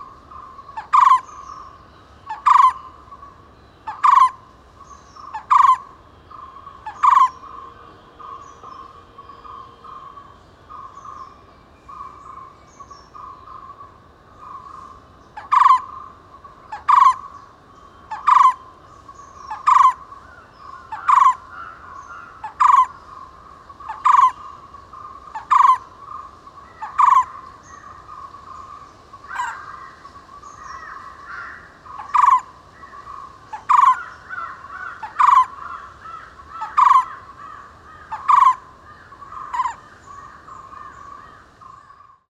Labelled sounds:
White-cheeked Barbet (Psilopogon viridis)
- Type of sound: song